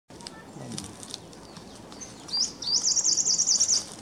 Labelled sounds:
Blyth's Leaf Warbler (Phylloscopus reguloides)
- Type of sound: call
- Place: Solang Valley, Kullu, Himachal Pradesh, India
- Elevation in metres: 2700
- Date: 2018-04-30 12:00